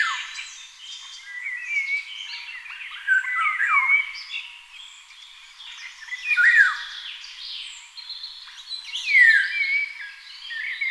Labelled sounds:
Eurasian Golden Oriole (Oriolus oriolus)
- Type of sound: song